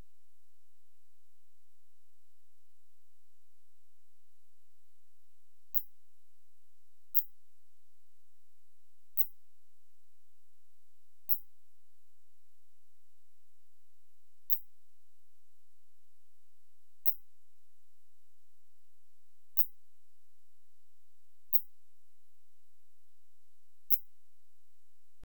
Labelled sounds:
Mediterranean Katydid (Phaneroptera nana)
- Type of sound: ? calling song